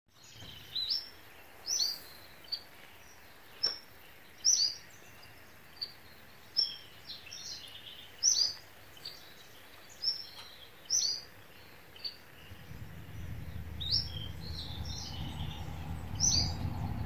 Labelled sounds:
Cordilleran Flycatcher (Empidonax occidentalis)
- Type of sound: call, song
- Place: Steptoe Butte State Park, Whitman County, Washington, United States
- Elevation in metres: 800
- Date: 2022-06-03 09:21